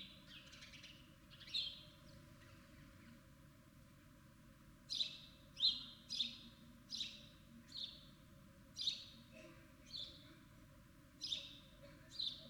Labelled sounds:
House Sparrow (Passer domesticus)